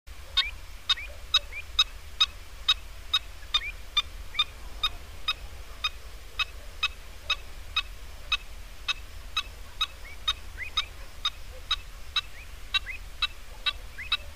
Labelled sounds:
Black-winged Stilt (Himantopus himantopus)
- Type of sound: call
- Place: salinas de bonanza, sanlúcar de barrameda, cádiz, andalucía, Spain
- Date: 2016-08-07